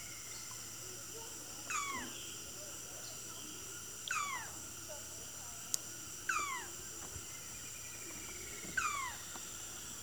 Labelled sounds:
Little Cuckoo (Coccycua minuta)
- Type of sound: song?